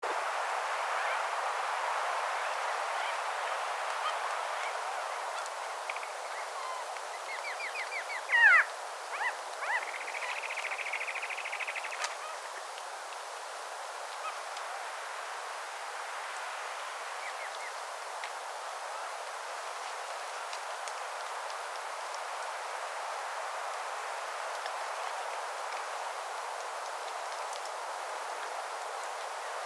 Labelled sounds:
Pinyon Jay (Gymnorhinus cyanocephalus)
- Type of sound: call
- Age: adult
- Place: McKenzie Hwy, Sisters, Deschutes County, Oregon, United States
- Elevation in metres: 1000
- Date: 2020-02-29 12:33